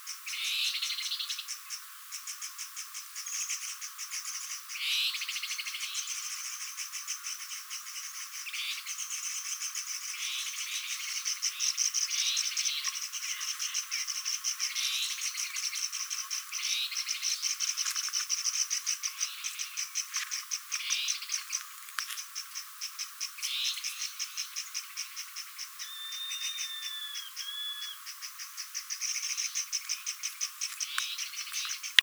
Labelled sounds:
Rufous Sibia (Heterophasia capistrata)
- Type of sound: alarm call